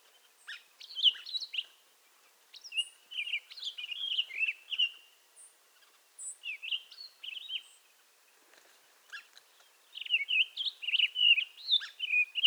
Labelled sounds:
Townsend's Solitaire (Myadestes townsendi)